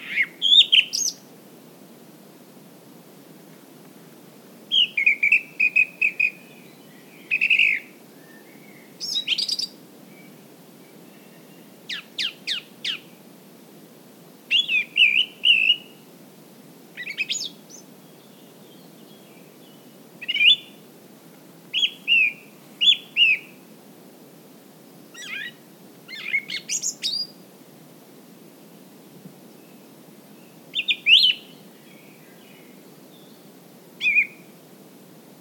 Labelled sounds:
Song Thrush (Turdus philomelos)
- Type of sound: song